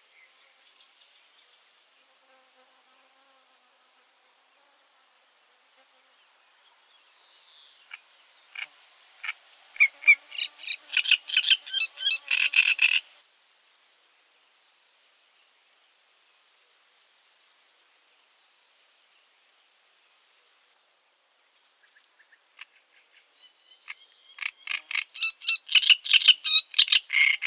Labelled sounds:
Great Reed Warbler (Acrocephalus arundinaceus)
- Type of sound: song